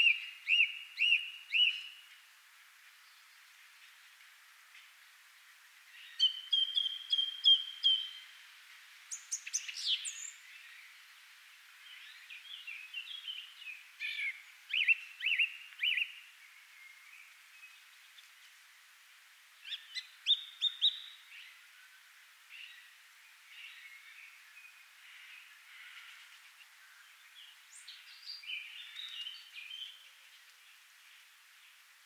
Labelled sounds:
Song Thrush (Turdus philomelos)